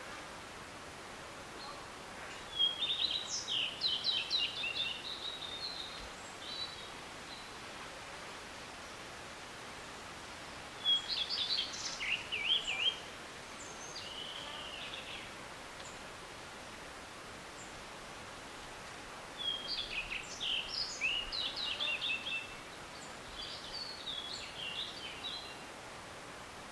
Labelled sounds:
Common Redstart (Phoenicurus phoenicurus)
- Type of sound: song